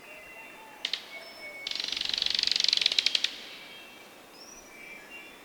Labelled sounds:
Black Guan (Chamaepetes unicolor)
- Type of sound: wing snap
- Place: Sendero Los Quetzales, Chiriqui Province, Panama
- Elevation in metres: 2200
- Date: 2009-03-22 06:20